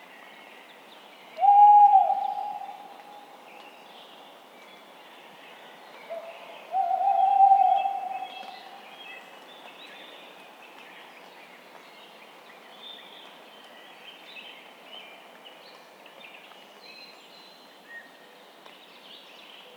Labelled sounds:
Tawny Owl (Strix aluco)
- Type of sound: song